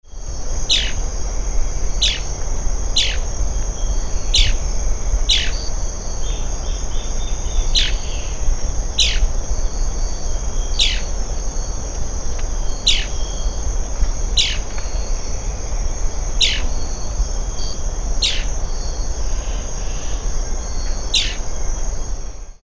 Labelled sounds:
Southern Chestnut-tailed Antbird (Sciaphylax hemimelaena)
- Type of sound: call
- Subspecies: hemimelaena
- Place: Amazonia Lodge, Alto Madre de Dios, Peru
- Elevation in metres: 550
- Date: 2009-04-14 5:45